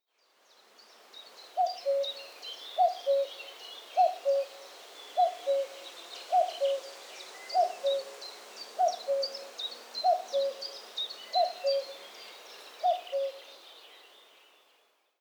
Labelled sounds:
Common Cuckoo (Cuculus canorus)
- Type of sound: song
- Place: Amtsvenn, Gronau (Westfalen), Germany
- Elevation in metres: 40
- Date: 2017-05-14 15:06